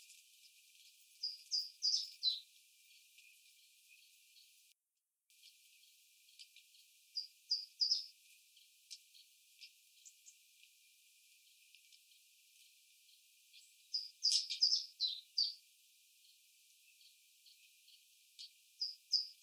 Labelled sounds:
Common Chiffchaff (Phylloscopus collybita)
- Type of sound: song
- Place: Chaumont, Haute-Savoie, Rhone-Alpes, France
- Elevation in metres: 650
- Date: 2014-05-24 15:30
- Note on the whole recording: The bird was singing in some long-needled pine trees, about 5-6 meters above ground. Very shy, moved about quite a lot and I couldn't see it. Common Chiffchaff with rythm and double notes seemingly inspired by Iberian Chiffchaff. Originally posted as a mystery bird